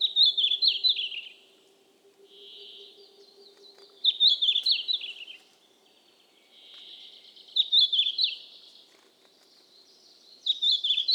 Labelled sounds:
Red-flanked Bluetail (Tarsiger cyanurus)
- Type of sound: song